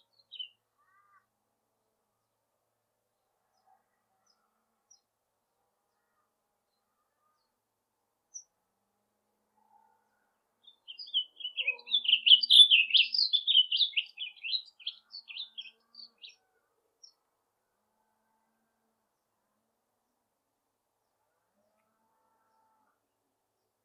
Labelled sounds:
Blue Grosbeak (Passerina caerulea)
- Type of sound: song